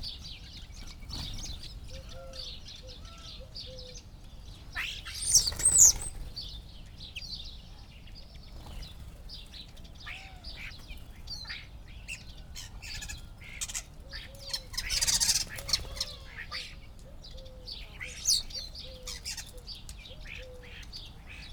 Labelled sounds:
Common Starling (Sturnus vulgaris)
- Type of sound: call